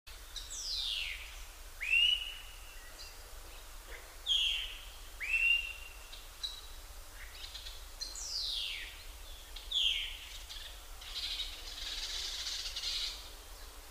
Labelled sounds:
Spotless Starling (Sturnus unicolor)
- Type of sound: call
- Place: arroyo algarbe, hinojos, huelva, andalucía, Spain
- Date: 2016-09-20